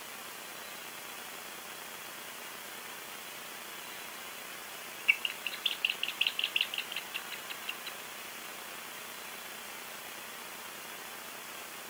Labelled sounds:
Crested Honey Buzzard (Pernis ptilorhynchus)
- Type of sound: call